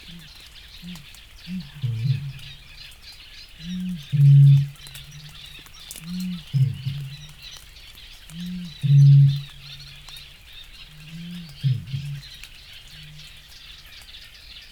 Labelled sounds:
Eurasian Bittern (Botaurus stellaris)
- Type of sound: song
- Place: Mendip District (near Westhay), Somerset, England, United Kingdom
- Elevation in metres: 0
- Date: 2017-05-14 05:05
- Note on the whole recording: Bittern song soundscape ... not filtered ... open lavalier mics clipped to T bar fastened to a fishing bank stick ... background noise ... finished raining though droplets falling from trees